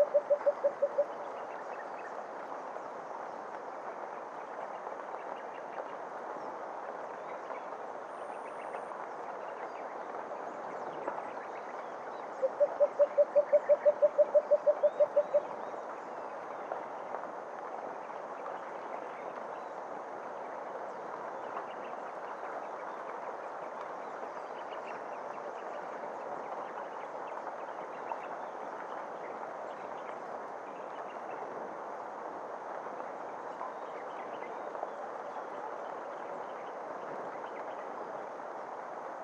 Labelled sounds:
Philippine Coucal (Centropus viridis)
- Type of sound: song